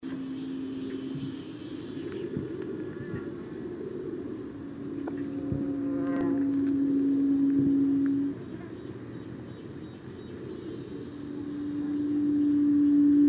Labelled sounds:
Yellow-legged Buttonquail (Turnix tanki)
- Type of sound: song
- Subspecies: blanfordii
- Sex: female
- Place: Beijing, Beijing Shi, China
- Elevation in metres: 150
- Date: 2015-07-25 11:30